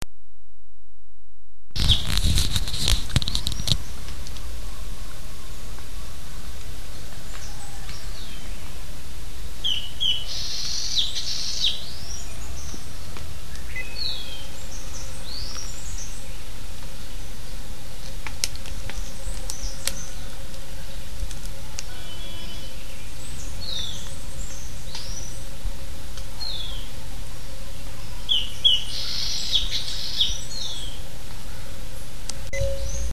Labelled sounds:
Klages's Antbird (Drymophila klagesi)
- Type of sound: song
- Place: Ocaña, Agua de la Virgen, Cerro de la virgen, Norte de Santander, Colombia
- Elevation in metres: 1600